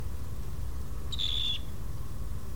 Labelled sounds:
Dunlin (Calidris alpina)
- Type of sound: flight call, nocturnal flight call
- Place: Great Britain (near Hunmanby), North Yorkshire, England, United Kingdom
- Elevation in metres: 60
- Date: 2020-07-29 02:41